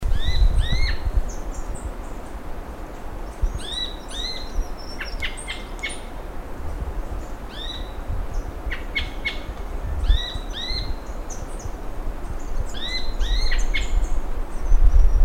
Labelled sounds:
Rufous Spinetail (Synallaxis unirufa)
- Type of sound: song
- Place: Reserva Natural Mesenia - Paramillo, Colombia
- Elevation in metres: 2300
- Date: 2012-02-12 08:36